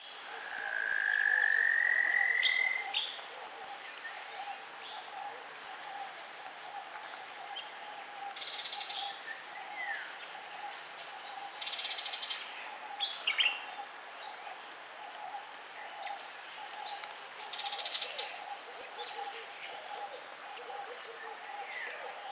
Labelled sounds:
Spotted Honeyguide (Indicator maculatus)
- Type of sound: song
- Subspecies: maculatus
- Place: Tionck Essil, Bignona, Casamance, Senegal
- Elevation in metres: 20
- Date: 2019-01-18 08:30
- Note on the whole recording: Singing twice in this recording